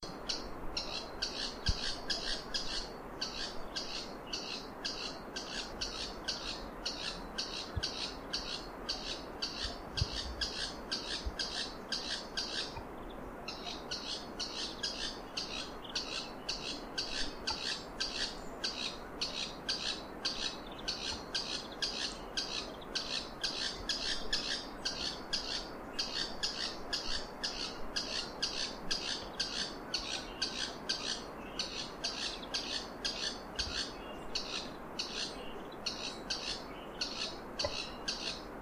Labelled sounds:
Streak-breasted Treehunter (Thripadectes rufobrunneus)
- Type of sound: call, song
- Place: Copey, Dota, Provincia de Cartago, Costa Rica
- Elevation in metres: 2500
- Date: 2017-01-30 11:00